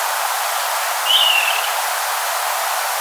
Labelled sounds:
Water Rail (Rallus aquaticus)
- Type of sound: flight call
- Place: Amersfoort, Amersfoort, Utrecht, Netherlands
- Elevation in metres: 10
- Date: 2019-06-21 01:30